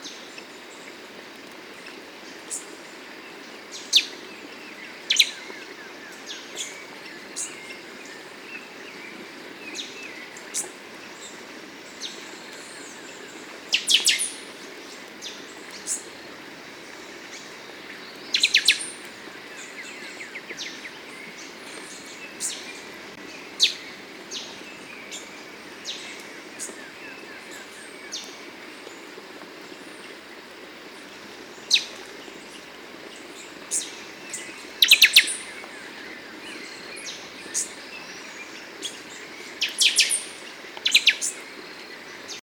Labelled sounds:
Buffy-fronted Seedeater (Sporophila frontalis)